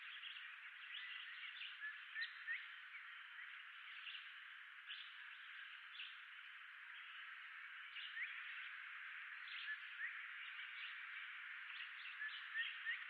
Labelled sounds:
Spot-bellied Bobwhite (Colinus leucopogon)
- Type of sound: song
- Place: Guanacaste, Costa Rica
- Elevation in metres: 10
- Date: 2015-03-27 06:00
- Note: Heavily filtered to focus on what I think is Crested Bobwhite